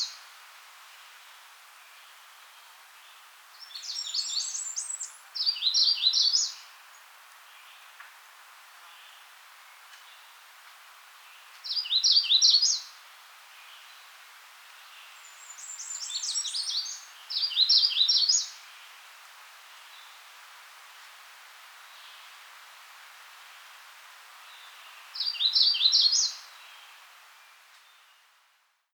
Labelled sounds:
Magnolia Warbler (Setophaga magnolia)
- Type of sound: song